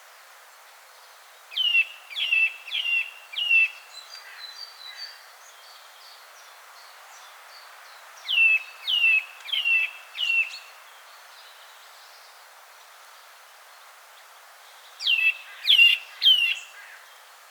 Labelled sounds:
Eurasian Nuthatch (Sitta europaea)
- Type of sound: call
- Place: Oberhavel (near Stechlin), Brandenburg, Germany
- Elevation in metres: 70
- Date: 2021-04-06 12:30
- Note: Bird was sitting at its nesting box; trying to enlarge the entrance hole; Tascam DR-100 MKiii + 40cm parabolic mic; wav: 48 kHz 24bit; 17s; mp3: 320kBps; HP1000Hz 24dB; 17s